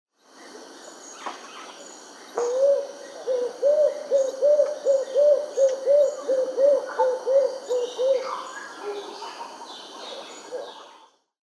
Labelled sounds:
Claret-breasted Fruit Dove (Ptilinopus viridis)
- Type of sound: song
- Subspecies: lewisii
- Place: Kaitare'ei, Kunua District, Autonomous Region of Bougainville, Papua New Guinea
- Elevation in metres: 700
- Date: 2019-10-23 16:40